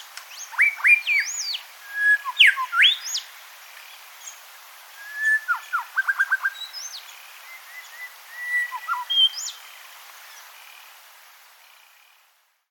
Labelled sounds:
Grey Shrikethrush (Colluricincla harmonica)
- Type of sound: song